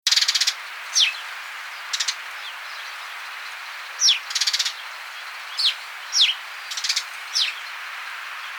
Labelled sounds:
Spanish Sparrow (Passer hispaniolensis)
- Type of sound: call
- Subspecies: hispaniolensis
- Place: Los Rodeos, Tenerife, Canary Islands, Spain
- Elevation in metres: 500
- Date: 2010-03-10 14:02